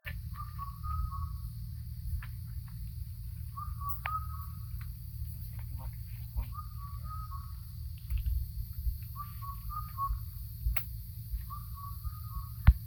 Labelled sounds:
Indian Cuckoo (Cuculus micropterus)
- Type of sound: song
- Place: Bistupur, Bardhaman, West Bengal, India
- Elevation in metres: 80
- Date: 2017-05-17 7:22
- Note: Edited by Audacity Noise due to cicada and human vocalization is reduced